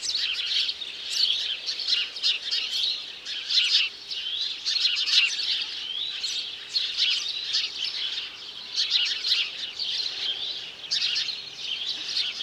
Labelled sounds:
Italian Sparrow (Passer italiae)
- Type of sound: call, song
- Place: Arrondissement de Bastia (near Rogliano), Haute-Corse, Corse, France
- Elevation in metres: 10
- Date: 2023-05-06 09:00